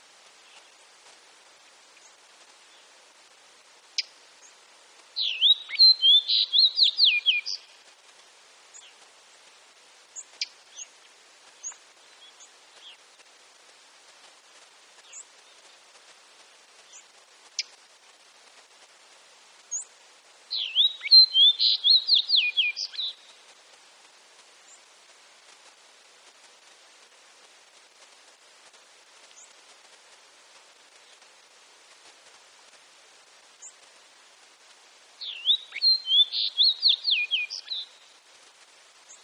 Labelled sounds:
Red Fox Sparrow (Passerella iliaca)